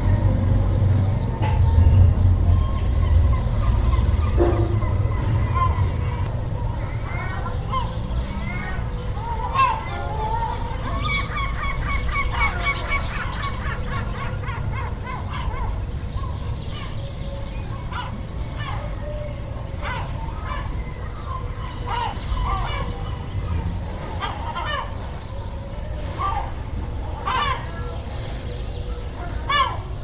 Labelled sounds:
Yellow-legged Gull (Larus michahellis)